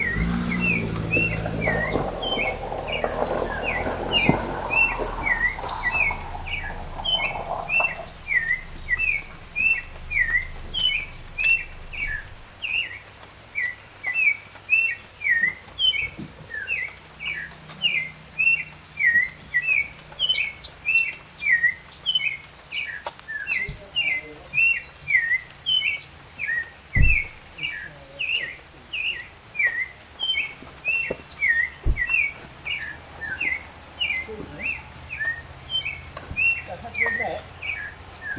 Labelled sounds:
Clay-colored Thrush (Turdus grayi)
- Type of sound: song